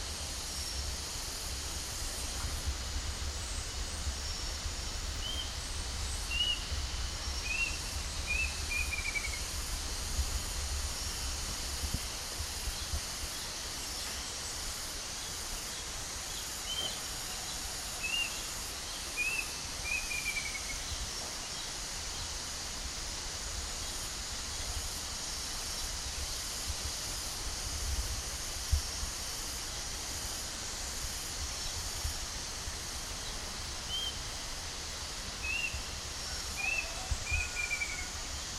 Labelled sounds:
Plaintive Cuckoo (Cacomantis merulinus)
- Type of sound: song